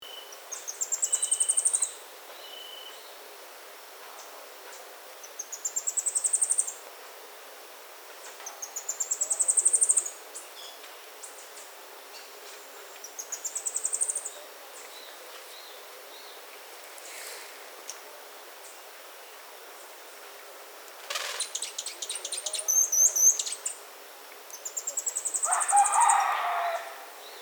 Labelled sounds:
Red-faced Spinetail (Cranioleuca erythrops)
- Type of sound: song
- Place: El 18, Valle del Cauca, Colombia
- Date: 2008-07-17 11:50